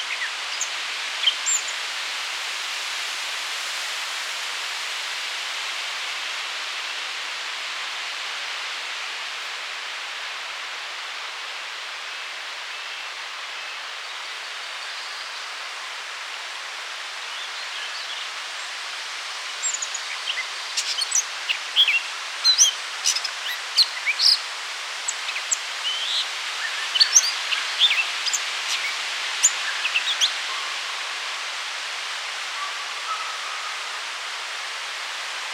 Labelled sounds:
Grey Catbird (Dumetella carolinensis)
- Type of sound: song